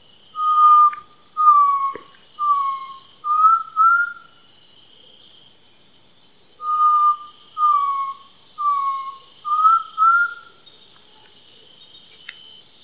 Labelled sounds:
Tawny-faced Quail (Rhynchortyx cinctus)